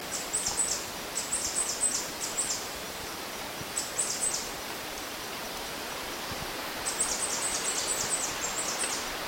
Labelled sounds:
Blue-throated Sapphire (Chlorestes eliciae)
- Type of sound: song
- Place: El Rosario, Chinandega, Nicaragua
- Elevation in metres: 70
- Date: 2015-12-20 06:30